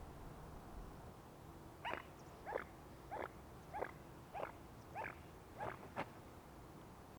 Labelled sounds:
Mute Swan (Cygnus olor)
- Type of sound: call
- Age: adult
- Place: Gmina Rydzyna (near Kłoda), leszczyński, Wielkopolskie, Poland
- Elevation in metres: 80
- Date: 2021-03-16 14:25
- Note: Small gravel pit close to coniferous forest. Recorder Zoom H1N. No edit